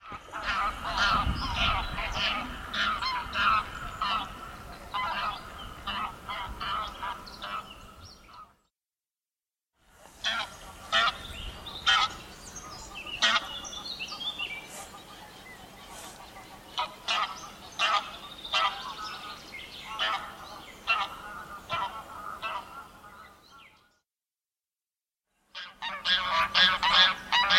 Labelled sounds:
Greylag Goose (Anser anser)
- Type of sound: alarm call, call
- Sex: female, male
- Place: Gmina Jelcz-Laskowice (near Nowy Dwór), Oława County, Lower Silesian Voivodeship, Poland
- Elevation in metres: 130
- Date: 2014-04-17 12:00